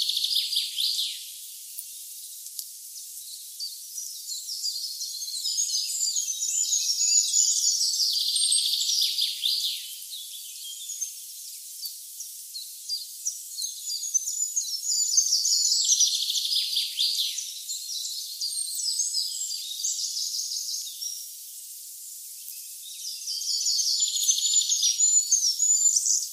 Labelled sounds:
Goldcrest (Regulus regulus)
- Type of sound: song